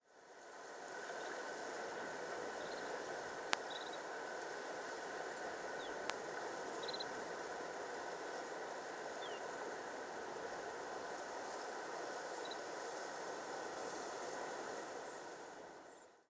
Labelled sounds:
Snow Bunting (Plectrophenax nivalis)
- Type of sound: nocturnal flight call
- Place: Landsort, Nynäshamn Municipality, Stockholms län, Sweden
- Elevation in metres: 10
- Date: 2021-11-05 18:00